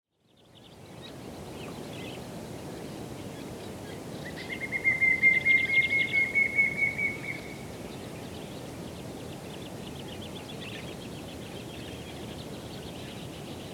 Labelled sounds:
Pallid Cuckoo (Cacomantis pallidus)
- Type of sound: song
- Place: Paroo Darling National Park, New South Wales, Australia
- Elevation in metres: 120
- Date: 2020-08-30 10:00